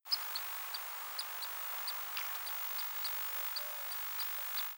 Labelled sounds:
Little Stint (Calidris minuta)
- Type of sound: flight call
- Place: East Khwar, Salalah, Oman
- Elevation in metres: 0
- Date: 2013-01-08 07:30